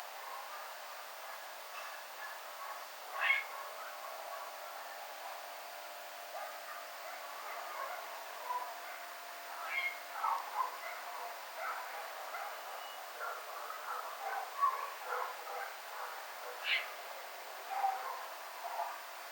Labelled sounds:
Grey Heron (Ardea cinerea)
- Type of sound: nocturnal flight call
- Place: Aljarafe (near Sanlúcar la Mayor), Sevilla, Andalucía, Spain
- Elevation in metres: 140
- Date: 2023-02-16 23:45